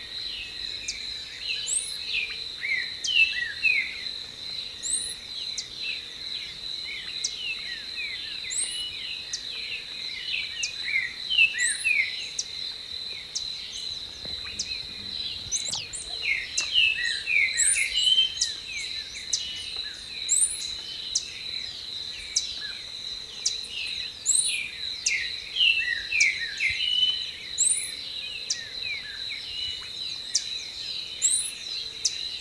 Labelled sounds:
Paradise Tanager (Tangara chilensis)
- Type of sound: song